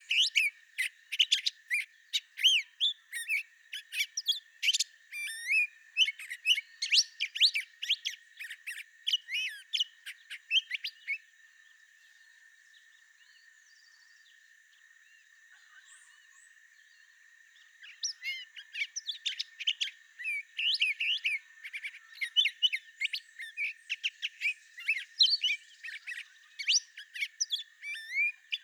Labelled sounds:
Curve-billed Thrasher (Toxostoma curvirostre)
- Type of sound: song
- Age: adult
- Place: San Pablo Etla, San Pablo Etla, Oaxaca, Mexico
- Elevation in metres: 1800
- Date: 2023-05-11 09:37
- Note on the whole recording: a nice long recording perched on cable